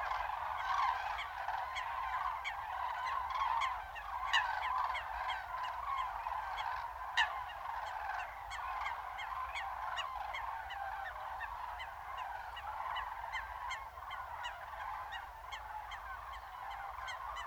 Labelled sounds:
Common Crane (Grus grus)
- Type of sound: flight call